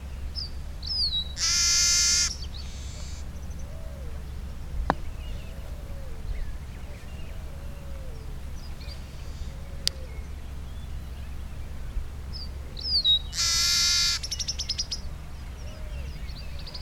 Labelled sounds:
Red-breasted Blackbird (Leistes militaris)
- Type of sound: song
- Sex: male
- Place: Manaus, Amazonas, Brazil
- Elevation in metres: 10
- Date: 2016-10-19 07:30